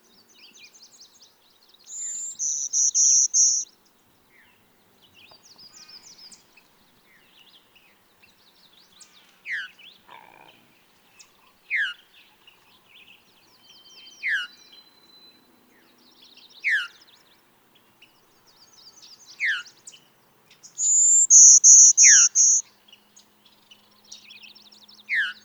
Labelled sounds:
Golden-winged Warbler (Vermivora chrysoptera)
- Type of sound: song